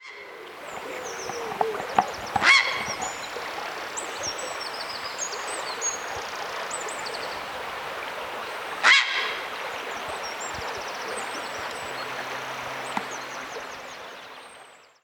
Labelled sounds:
Grey Heron (Ardea cinerea)
- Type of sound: flight call
- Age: adult
- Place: Inch, County Cork, Ireland
- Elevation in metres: 10
- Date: 2019-04-07 11:27
- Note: Calls from two Grey Herons in flight as they flew along a valley